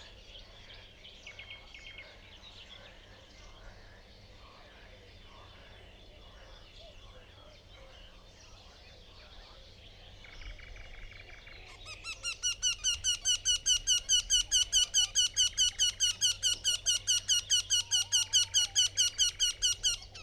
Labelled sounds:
Eurasian Wryneck (Jynx torquilla)
- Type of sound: song